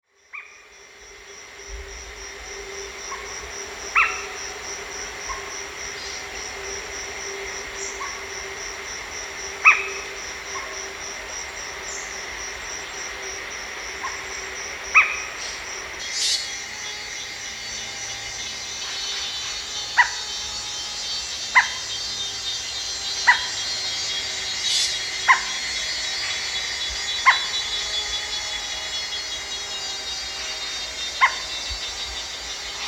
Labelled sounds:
Pompadour Cotinga (Xipholena punicea)
- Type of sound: song
- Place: Peru Allpahuayo-Mishana Reserve, Loreto, Peru
- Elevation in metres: 100